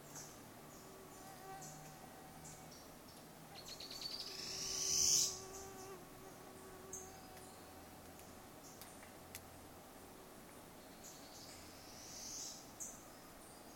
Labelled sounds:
Roraiman Warbler (Myiothlypis roraimae)
- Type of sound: song